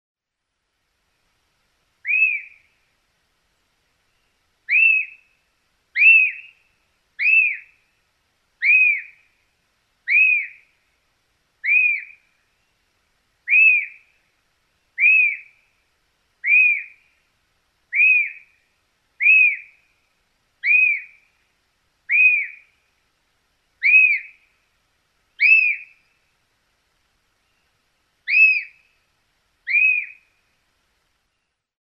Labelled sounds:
Chilean Elaenia (Elaenia chilensis)
- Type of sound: Call
- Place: Parque Nacional Lanin (Termas de Epulaufquen), Neuquen, Argentina
- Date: 2004-02-07